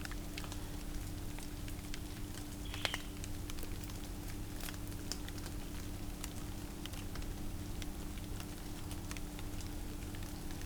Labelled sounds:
Dunlin (Calidris alpina)
- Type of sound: call, flight call
- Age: adult
- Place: Ryedale District, (near Helperthorpe), North Yorkshire, England, United Kingdom
- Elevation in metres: 90
- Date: 2020-11-29 05:56
- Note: Dunlin call ... dpa 4060s clipped to bag to Zoom F6 ... in crook of tree ... taken from extended recording .. . background noise from active farm ... active central heating ... rain ... moisture dripping from trees